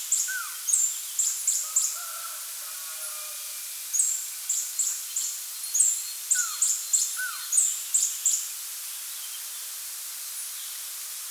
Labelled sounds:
Azure-crowned Hummingbird (Saucerottia cyanocephala)
- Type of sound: song